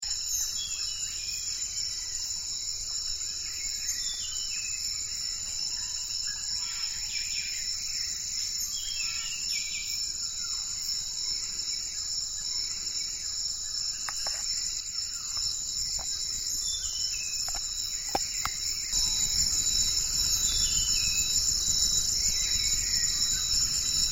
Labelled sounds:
Banggai Jungle Flycatcher (Cyornis pelingensis)
- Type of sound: song
- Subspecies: pelingensis
- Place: north of Kawalu, Peleng (site 1), Indonesia
- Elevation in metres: 80
- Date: 2011-06-27 08:00
- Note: The song of this species is relatively quiet and easy to overlook with all the insect noise on this island. Not a rare species in reasonable forest